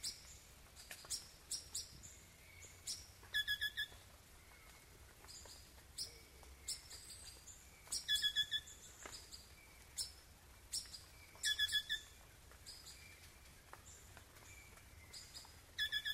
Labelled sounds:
Boa Nova Tapaculo (Scytalopus gonzagai)
- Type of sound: call